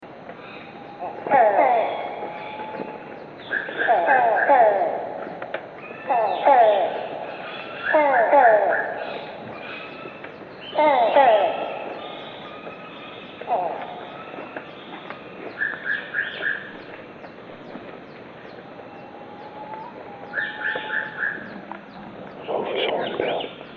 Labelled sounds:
Rufous Hornbill (Buceros hydrocorax)
- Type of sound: call
- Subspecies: mindanensis
- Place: PICOP, Bislig, Mindanao, Philippines
- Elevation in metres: 160
- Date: 2001-02-10 07:44